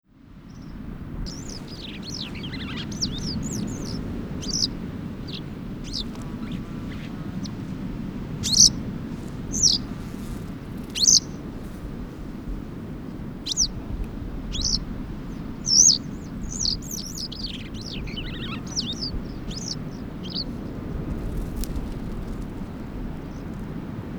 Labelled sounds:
Western Yellow Wagtail (Motacilla flava)
- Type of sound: call
- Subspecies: cinereocapilla
- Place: Ersa, Haute-Corse, Corsica, France
- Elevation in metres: 0
- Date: 2001-03-28 11:00